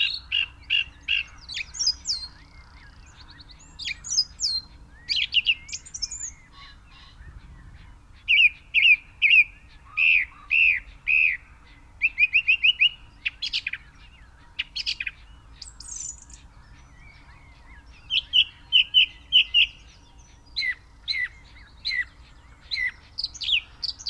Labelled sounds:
Song Thrush (Turdus philomelos)
- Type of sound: song